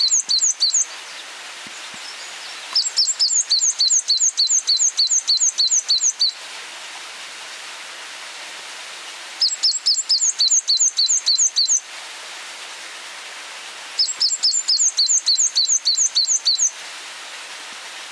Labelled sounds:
Coal Tit (Periparus ater)
- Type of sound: alarm call, song
- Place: Power Head, County Cork, Ireland
- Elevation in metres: 20
- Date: 2018-04-19 13:30
- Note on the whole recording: Same bird as featured on XC411490, responding to playback of that recording with the same odd song type (aberrant or imperfect mimicry of Blue Tit). Some high pass filter applied due to the proximity of running water